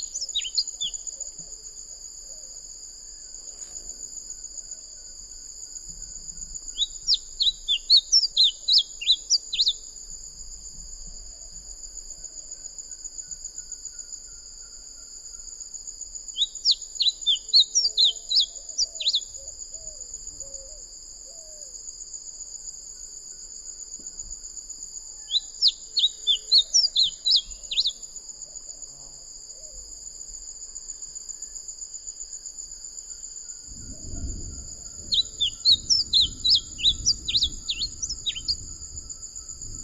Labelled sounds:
Orange-breasted Bunting (Passerina leclancherii)
- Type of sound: song